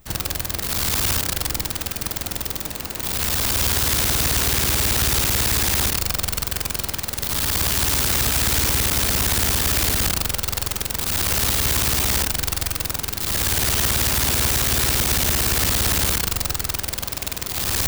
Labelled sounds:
Eurasian meadow katydid (Conocephalus dorsalis)
- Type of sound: calling song
- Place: Rheinland-Pfalz, Rodenbacher Bruch, Germany
- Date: 1980-08-18